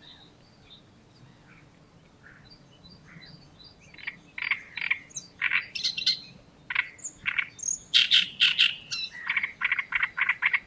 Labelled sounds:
Great Reed Warbler (Acrocephalus arundinaceus)
- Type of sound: song